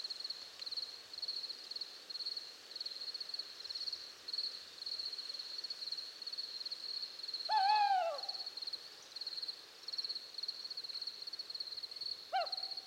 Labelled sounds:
Tawny Owl (Strix aluco)
- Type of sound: song